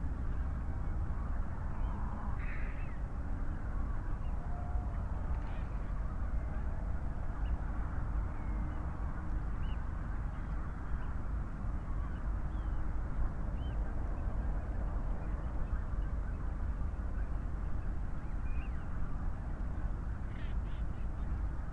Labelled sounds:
Pink-footed Goose (Anser brachyrhynchus)